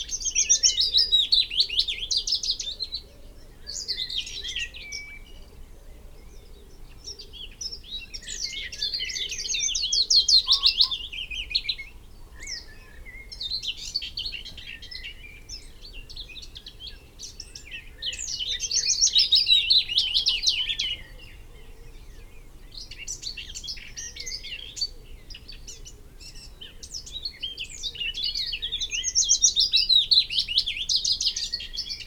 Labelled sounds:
Willow Warbler (Phylloscopus trochilus)
- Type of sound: song